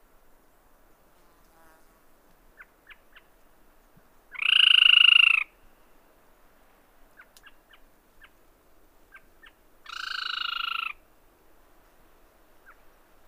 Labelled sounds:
Pale-bellied Tapaculo (Scytalopus griseicollis)
- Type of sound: call